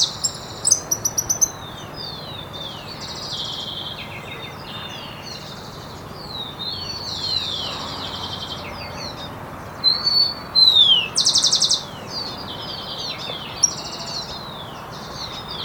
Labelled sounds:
Cattle Tyrant (Machetornis rixosa)
- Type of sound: song